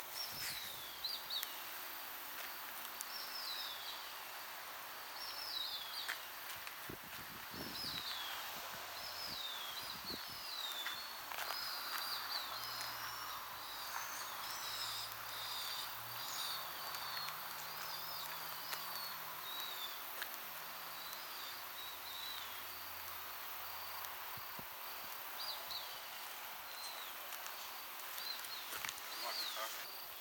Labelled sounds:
Mississippi Kite (Ictinia mississippiensis)
- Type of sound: begging call, call
- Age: juvenile
- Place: Lamar Community College Woods, Prowers Co., Colorado, United States
- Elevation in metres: 1100
- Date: 2017-08-17 11:00
- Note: Contact calls from two perched juveniles, followed by begging call (starts around 0:10) when the parent arrived to feed one of the juveniles